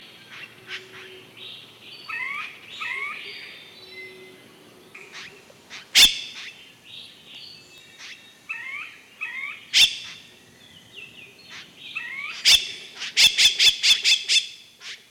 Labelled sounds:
Unicolored Jay (Aphelocoma unicolor)
- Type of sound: call
- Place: Valle Nacional road, Oaxaca, Mexico
- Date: 2003-04-16 08:30
- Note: ID certainty 100%. (Archiv. tape 168 side A track 24 seq. C)